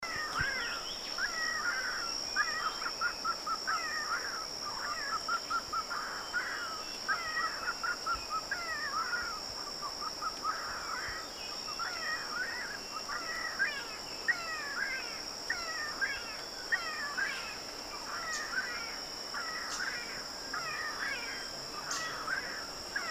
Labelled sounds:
Pale-vented Bush-hen (Amaurornis moluccana)
- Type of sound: call
- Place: Dablin Creek road, Tabubil, Western Province, Papua New Guinea
- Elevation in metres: 1000
- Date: 2009-07-12 07:00